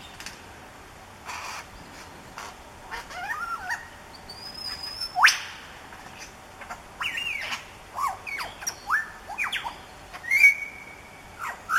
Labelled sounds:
Superb Lyrebird (Menura novaehollandiae)
- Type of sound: song